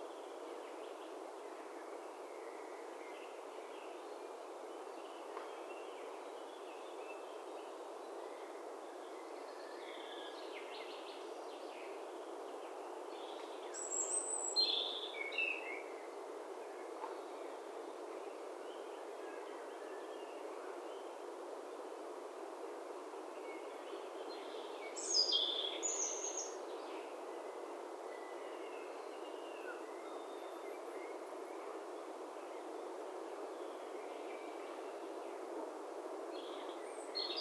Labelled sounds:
European Robin (Erithacus rubecula)
- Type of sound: song